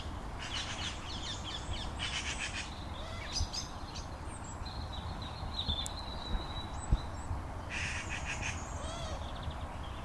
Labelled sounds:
Eurasian Magpie (Pica pica)
- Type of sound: call